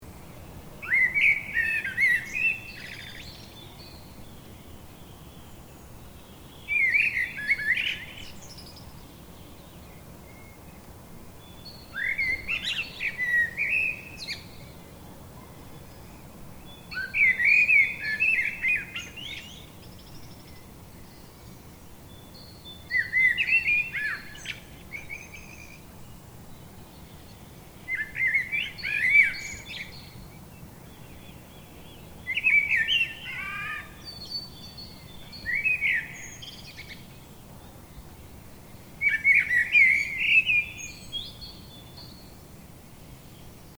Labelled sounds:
Common Blackbird (Turdus merula)
- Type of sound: song
- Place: Driel, Ausemsstraat (near Driel), Overbetuwe, Gelderland, Netherlands
- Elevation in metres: 10
- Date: 2022-03-14 06:31